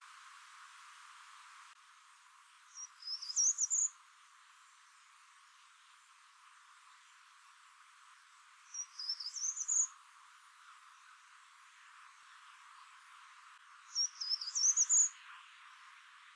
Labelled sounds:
Short-toed Treecreeper (Certhia brachydactyla)
- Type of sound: song
- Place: Driebergen-Rijsenburg, Utrechtse Heuvelrug, Utrecht, Netherlands
- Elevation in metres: 20
- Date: 2014-02-08 14:00